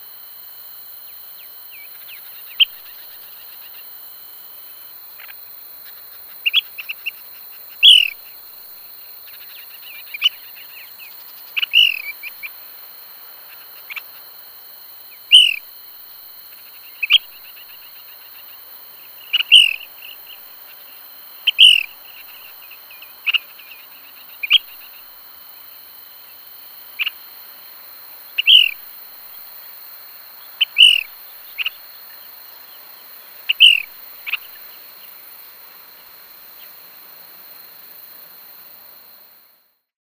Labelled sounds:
Ash-throated Flycatcher (Myiarchus cinerascens)